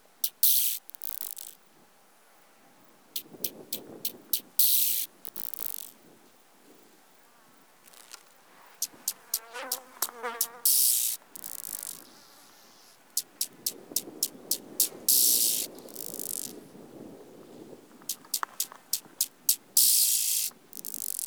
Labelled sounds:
Iberian Banded Grasshopper (Arcyptera tornosi)
- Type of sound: calling song
- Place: (Guarda) Sierra da Estrela, above Lagoa do Viriato, W of Penhas da Sade, 2015-07-07 loc.1, Portugal
- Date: 2015-07-07